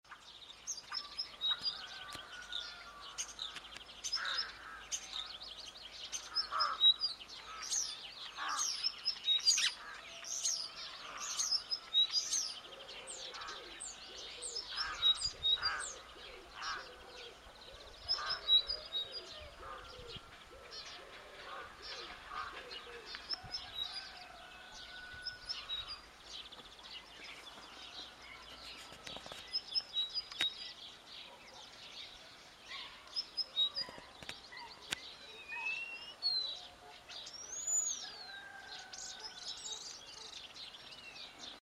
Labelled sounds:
Great Tit (Parus major)
- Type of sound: call
- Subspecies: major
- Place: Toky, Pidvolochys'kyi district, Ternopil's'ka oblast, Ukraine
- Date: 2019-04-14 07:06